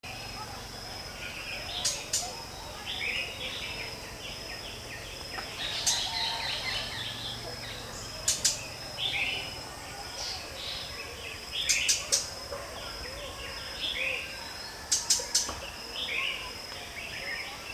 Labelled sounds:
Hill Blue Flycatcher (Cyornis whitei)
- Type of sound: call
- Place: Tatkon, Yamethin, Naypyidaw Union Territory, Myanmar
- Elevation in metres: 750
- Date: 2015-10-19 08:30